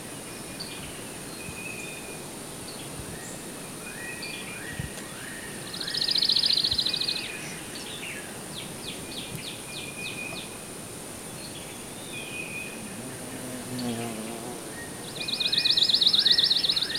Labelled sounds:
Pine Warbler (Setophaga pinus)
- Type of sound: song